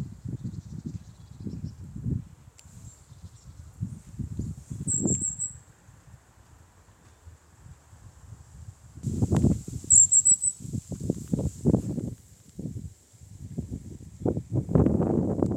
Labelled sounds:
Common Firecrest (Regulus ignicapilla)
- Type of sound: call